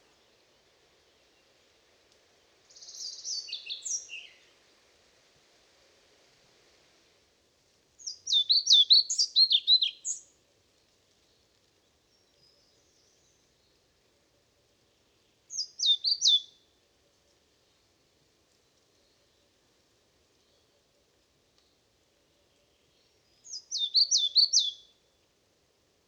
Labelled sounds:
European Pied Flycatcher (Ficedula hypoleuca)
- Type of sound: song